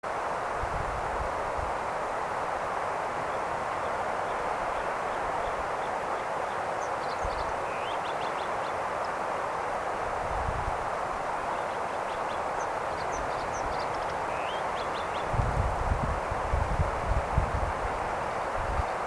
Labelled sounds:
Bluethroat (Luscinia svecica)
- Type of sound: song
- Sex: male
- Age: adult
- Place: Momskiy Natsional'nyy Ulus, Sakha Republic, Russian Federation
- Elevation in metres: 1200
- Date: 2021-06-27 02:30